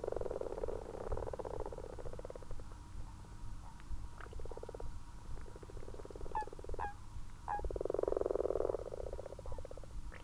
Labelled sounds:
Common Frog (Rana temporaria)
- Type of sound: advertisement call